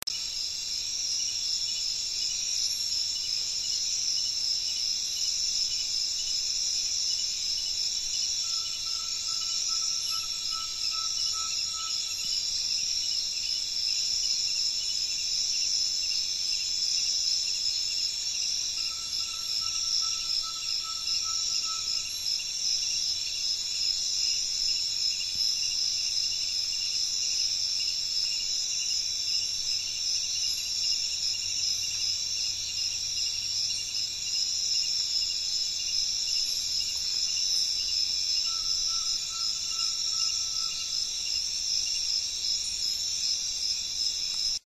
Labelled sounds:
Central American Pygmy Owl (Glaucidium griseiceps)
- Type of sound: song
- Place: Cerro de la Paz, nr. Serrania de los Yariguies, mun. Zapatoca Santande, Colombia
- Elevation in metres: 1000